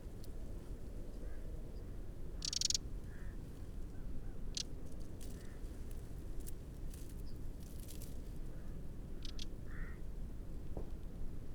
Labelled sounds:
Eurasian Wren (Troglodytes troglodytes)
- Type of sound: call
- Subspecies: troglodytes
- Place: Ryedale District, (near West Heslerton), North Yorkshire, England, United Kingdom
- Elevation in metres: 160
- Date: 2020-10-26 07:11